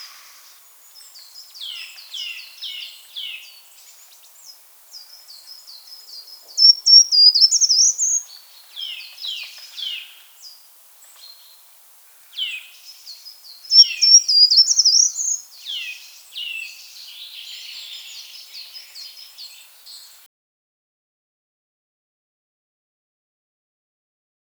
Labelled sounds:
Short-toed Treecreeper (Certhia brachydactyla)